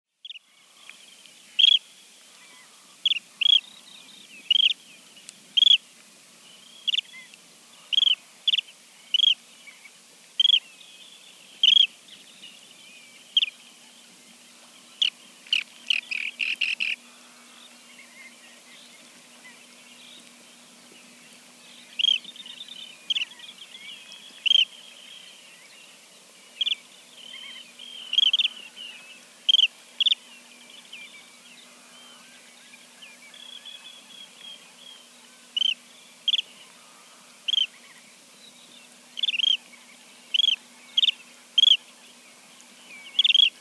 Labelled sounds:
Lesser Sand Plover (Charadrius mongolus)
- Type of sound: call
- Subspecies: pamirensis
- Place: Barr al Hikman, Oman
- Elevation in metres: 0
- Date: 2012-11-17 16:00
- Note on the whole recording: Territorial calls of two birds (pair?)